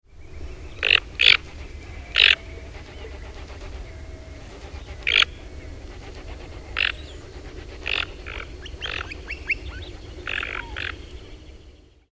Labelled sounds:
Toco Toucan (Ramphastos toco)
- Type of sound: flight call
- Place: Queimados, Rio de Janeiro, Brazil
- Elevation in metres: 60
- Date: 2020-08-27 08:55